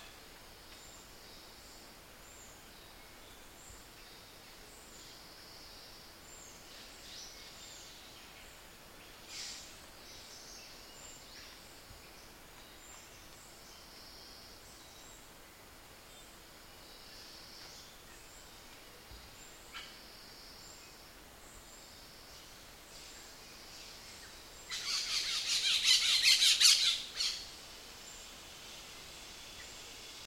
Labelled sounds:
Streak-breasted Bulbul (Hypsipetes siquijorensis)
- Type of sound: call